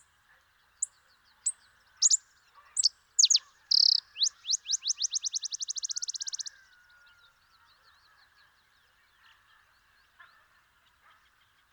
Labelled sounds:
Botteri's Sparrow (Peucaea botterii)
- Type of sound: song